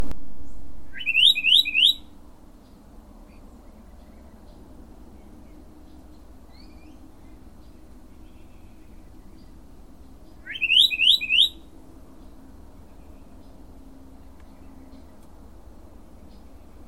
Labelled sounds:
Helmeted Manakin (Antilophia galeata)
- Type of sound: call, song
- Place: Refugio Biológico de Mbaracayú (near Salto del Guairá), Salto del Guairá, Canindeyú, Paraguay
- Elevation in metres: 260
- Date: 2021-08-31 07:30